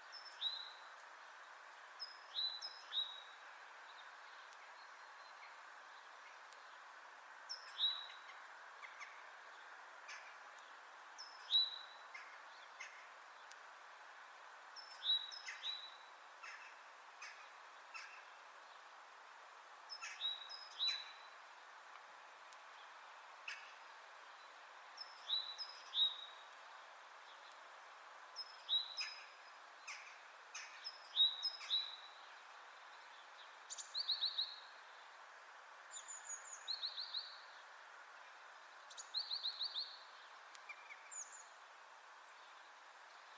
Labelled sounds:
Great Tit (Parus major)
- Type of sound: call